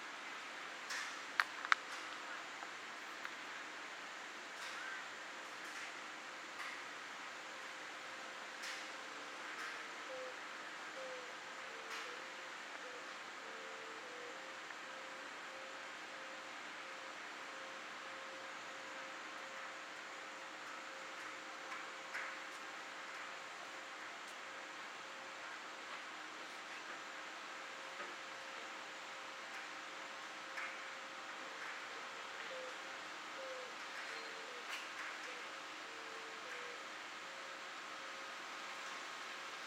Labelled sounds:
West Peruvian Dove (Zenaida meloda)
- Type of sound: song